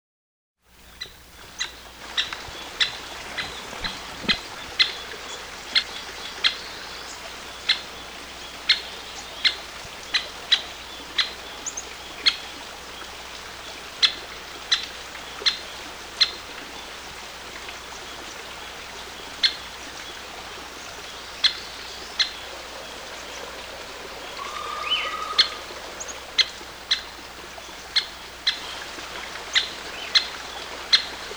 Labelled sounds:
Darjeeling Woodpecker (Dendrocopos darjellensis)
- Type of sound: call, song
- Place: Dhap Kharka camp, Sankhuwasabha (near Yaphu), Koshi, Eastern Development Region, Nepal
- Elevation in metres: 2600
- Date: 1990-03-30 15:00